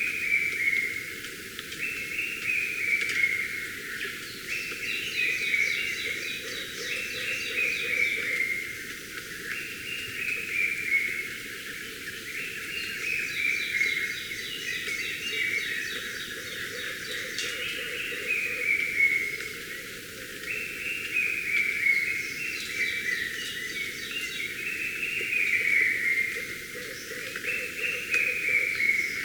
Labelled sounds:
Barred Long-tailed Cuckoo (Cercococcyx montanus)
- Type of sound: song